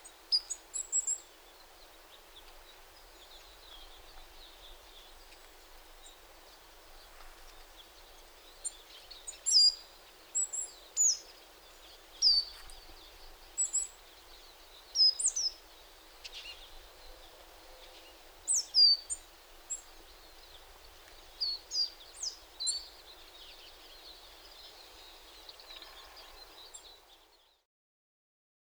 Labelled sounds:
Willow Tit (Poecile montanus)